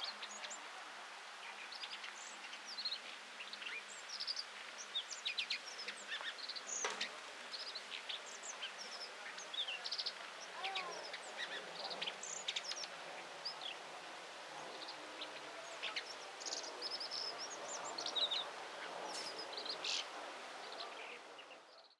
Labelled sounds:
Radde's Accentor (Prunella ocularis)
- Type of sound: song